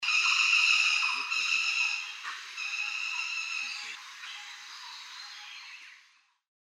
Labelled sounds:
Black-rumped Flameback (Dinopium benghalense)